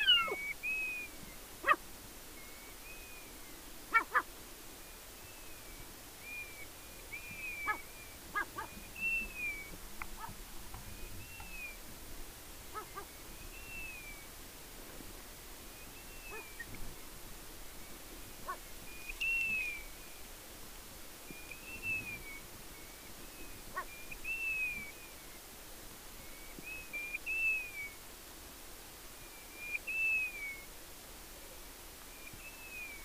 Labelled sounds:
European Golden Plover (Pluvialis apricaria)